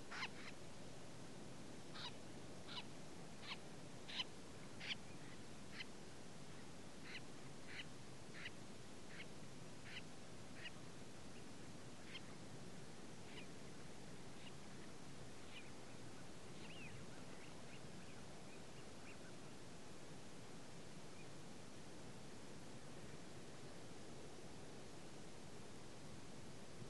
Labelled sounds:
Common Snipe (Gallinago gallinago)
- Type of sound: nocturnal flight call